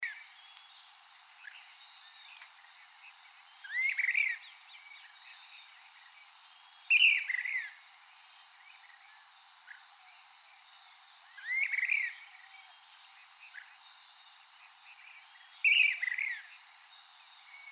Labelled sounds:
Brown-crested Flycatcher (Myiarchus tyrannulus)
- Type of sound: dawn song
- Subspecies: magister
- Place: Portal, Arizona, United States
- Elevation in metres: 1400
- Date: 2010-06-22 04:36
- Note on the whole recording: dawn song out on the mesquite scrub slope